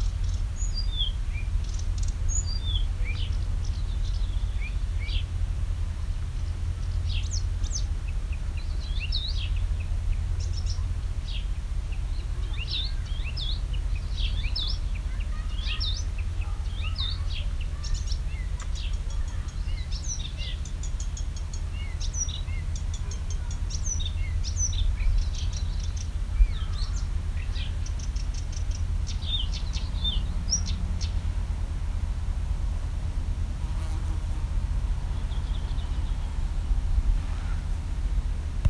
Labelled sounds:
Blyth's Reed Warbler (Acrocephalus dumetorum)
- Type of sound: song